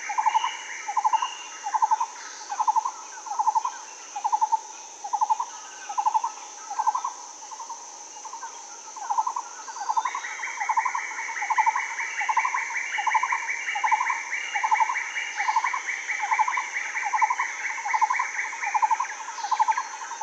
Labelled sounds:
Green-eared Barbet (Psilopogon faiostrictus)
- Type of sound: song